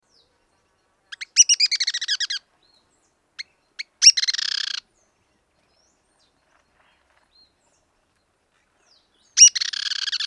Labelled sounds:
Black-crested Tit-Tyrant (Anairetes nigrocristatus)
- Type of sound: call
- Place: Reserva Bosque Hanne, Utuana, Loja, Ecuador
- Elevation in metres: 2500
- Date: 2013-01-25 10:20
- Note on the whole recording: calls in response to playback of XC120884 from a single bird perched near the top of a 2m high tree in stunted forest